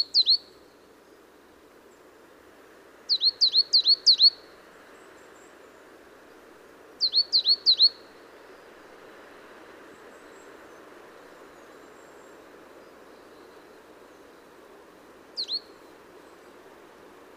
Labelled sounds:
Coal Tit (Periparus ater)
- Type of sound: song